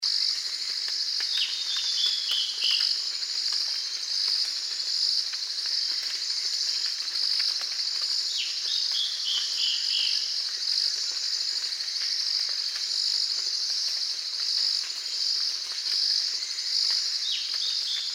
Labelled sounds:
Yellow-browed Antbird (Hypocnemis hypoxantha)
- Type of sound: song
- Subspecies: hypoxantha
- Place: Rio Javarí, AM. Reserva Natural Palmarí, Brazil
- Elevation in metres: 80
- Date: 2003-09-19 06:39
- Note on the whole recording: Terra firme forest. Natural and after playback